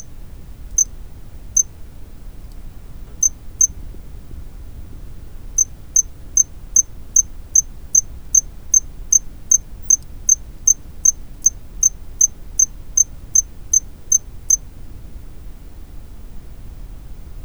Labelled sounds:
Ectatoderus argentatus
- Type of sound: calling song
- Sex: male
- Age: adult
- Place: Nakhon Ratchasima, Khao Yai, Nam Tok Pakluai Mai (Orchid waterfall), Thailand
- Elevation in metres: 650
- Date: 1995-05-06 03:30
- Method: studio recording
- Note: Filename: 2526mogo.wav; light: dark; tape no.: D31; filter: cut below 500 Hz; auch +- Dauergesaenge.; corercted recording date, was 1995-05-06